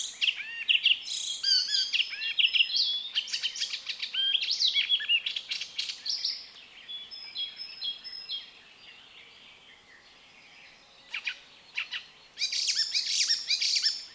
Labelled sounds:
Icterine Warbler (Hippolais icterina)
- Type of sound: song